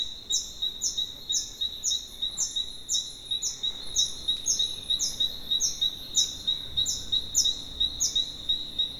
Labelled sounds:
White-bearded Hermit (Phaethornis hispidus)
- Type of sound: song
- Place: Cachuela Esperanza, Beni, BO, Bolivia
- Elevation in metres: 150
- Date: 2005-10-07 07:00
- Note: track T33. Habitat: Degraded, riverine, viney, low stature forest. Weather: Overcast, humid. Perch height: 2m. Distance to observer: 10m. Id-ed by: Voice. Sex of main vocalizer: M?. Number vocalizing: 1